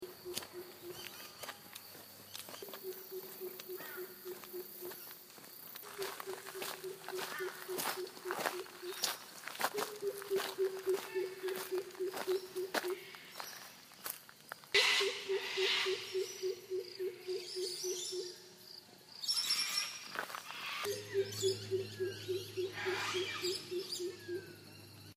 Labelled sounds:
Pheasant Coucal (Centropus phasianinus)
- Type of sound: call
- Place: Bunya, Queensland, Australia
- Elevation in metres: 60
- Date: 2015-01-12 18:30
- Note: The bird was quite high in the canopy. From below it looked like a raven, but the call was very unravenlike to me